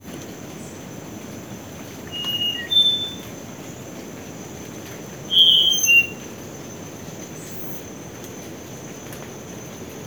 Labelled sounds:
Varied Solitaire (Myadestes coloratus)
- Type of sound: song
- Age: adult
- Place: Cerro Mecana "Campamento 700", Bahía Solano. Chocó., Colombia
- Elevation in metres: 700
- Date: 2022-10-22 10:30
- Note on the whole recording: The bird was calling from about 50m away and came close after a few notes of playback